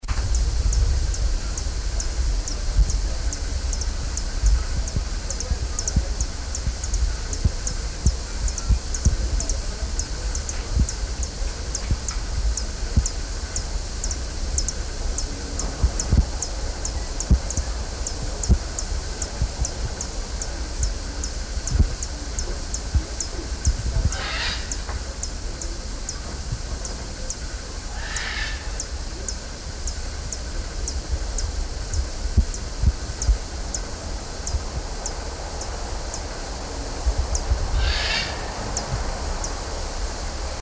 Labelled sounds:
Short-tailed Emerald (Chlorostilbon poortmani)
- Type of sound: call
- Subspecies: euchloris
- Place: Villa de Leyva (Nido Verde), Boyaca, Colombia
- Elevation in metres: 2300
- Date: 2002-07-31 16:09